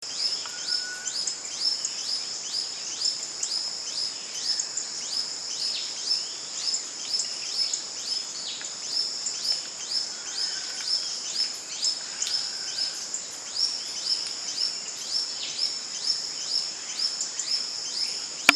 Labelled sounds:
Rufous-tailed Stipplethroat (Epinecrophylla erythrura)
- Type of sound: song
- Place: Reserva Natural Palmarí, Rio Javarí, AM, Brazil
- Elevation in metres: 80
- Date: 2022-08-20 14:30